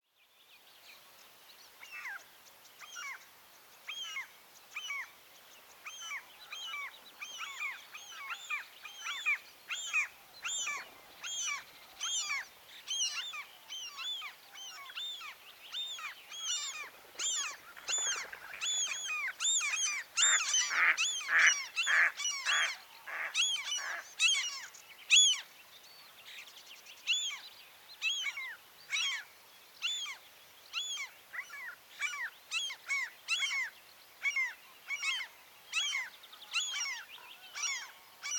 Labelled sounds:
Common Gull (Larus canus)
- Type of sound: alarm call
- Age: adult
- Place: Skåraviken, Nyköping Municipality, Södermanlands län, Sweden
- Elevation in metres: 20
- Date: 2022-06-07
- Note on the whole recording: Llamadas de alarma por la presencia de un pigargo europeo. Se oyen las vocalizaciones de éste en el minuto 5,00. Grabado en un bosquete situado en un área abierta cerca de una gran laguna